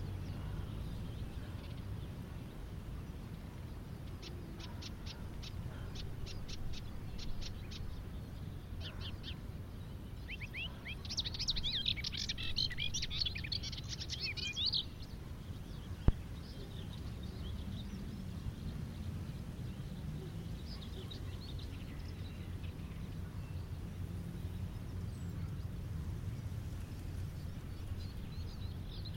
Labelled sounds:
Melodious Warbler (Hippolais polyglotta)
- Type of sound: song